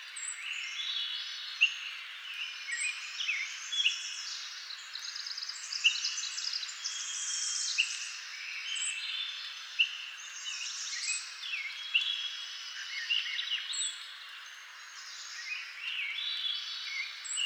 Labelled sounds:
Swainson's Thrush (Catharus ustulatus)